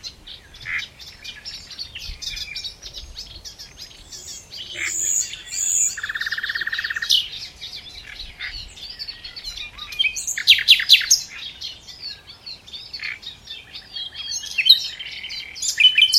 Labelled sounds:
Common Nightingale (Luscinia megarhynchos)
- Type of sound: song